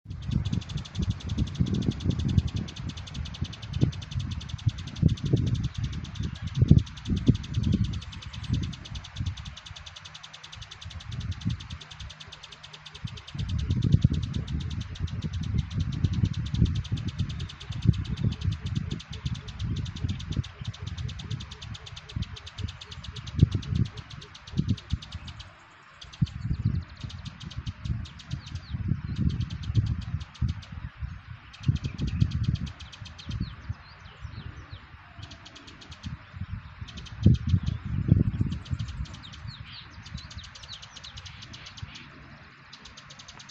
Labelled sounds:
Singing Cisticola (Cisticola cantans)
- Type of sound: alarm call
- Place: Mandegee farm, oloitoktok, Kenya
- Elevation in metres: 1500
- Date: 2021-02-08 17:57